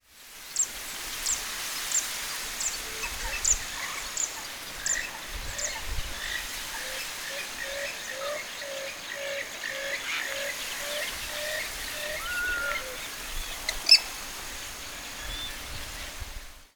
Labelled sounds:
Western Swamphen (Porphyrio porphyrio)
- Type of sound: call
- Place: Marjal dels Moros (Sagunt), Valencia, Comunidad Valenciana, Spain
- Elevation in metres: 0
- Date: 2020-06-11 11:01
- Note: Dos calamones interactuando. Grabado en una zona inundada con isletas de carrizal y Tamarix